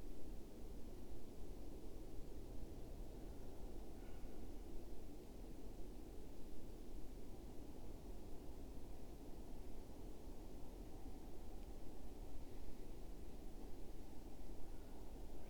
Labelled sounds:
Great Grey Owl (Strix nebulosa)
- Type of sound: song